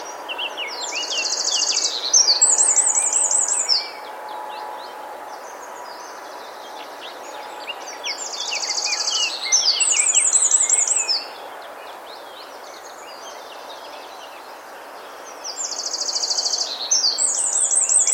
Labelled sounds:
Eurasian Wren (Troglodytes troglodytes)